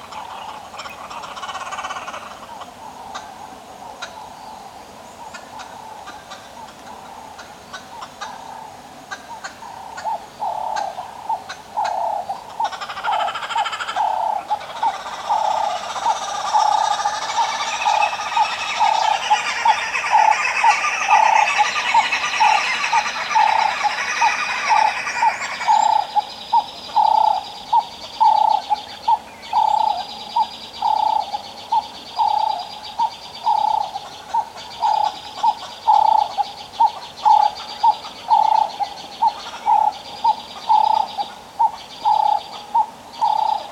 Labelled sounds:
Green Wood Hoopoe (Phoeniculus purpureus)
- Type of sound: call